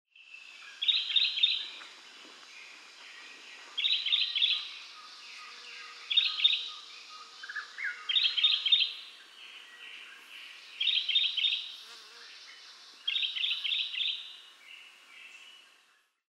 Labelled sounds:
Bar-throated Apalis (Apalis thoracica)
- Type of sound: song
- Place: Manyenjere forest, Nyika NP, Zambia
- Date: 2017-12-10 06:30